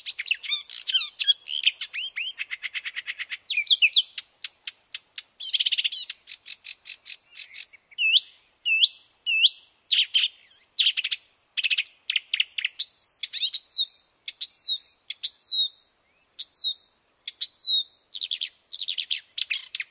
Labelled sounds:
Marsh Warbler (Acrocephalus palustris)